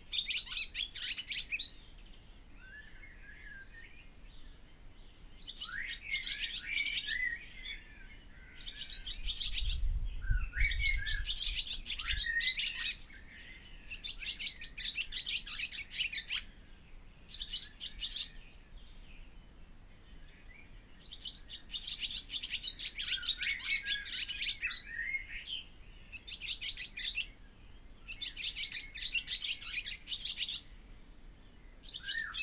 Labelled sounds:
Barn Swallow (Hirundo rustica)
- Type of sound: song